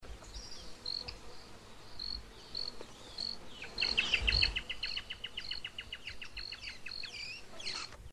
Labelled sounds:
Maranon Crescentchest (Melanopareia maranonica)
- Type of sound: song
- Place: near Jaen, Peru
- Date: 2006-07-03 08:00